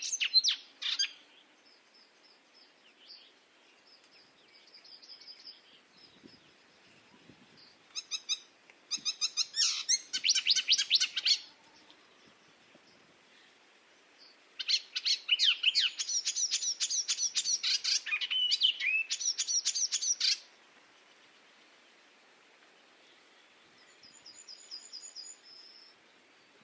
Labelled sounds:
Icterine Warbler (Hippolais icterina)
- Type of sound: song